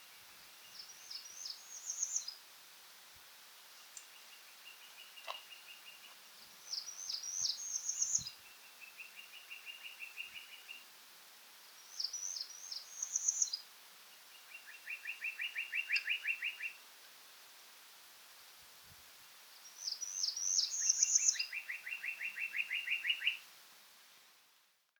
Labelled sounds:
Northern Parula (Setophaga americana)
- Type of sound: song